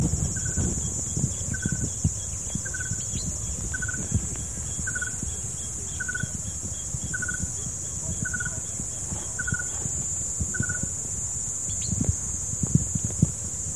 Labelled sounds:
Red-fronted Tinkerbird (Pogoniulus pusillus)
- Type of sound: song
- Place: Lake Chala, Tanzania
- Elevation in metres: 600
- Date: 2011-12-02 12:00
- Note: Zoom H4n Røde videoMic